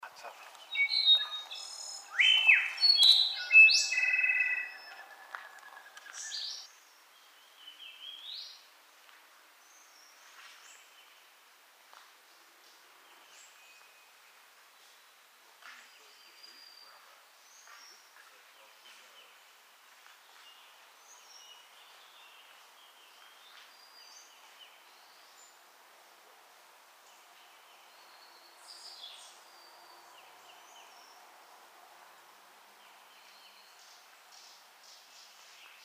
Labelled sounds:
Slate-colored Solitaire (Myadestes unicolor)
- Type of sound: song
- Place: Reserva de la Biosfera Selva el Ocote, Chiapas, Mexico
- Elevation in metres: 800
- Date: 2015-03-20 10:56
- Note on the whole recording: Individual No 4 recorded today of four, second recording (No 1 was XC335925, No 2 XC335926, No 3 XC335927)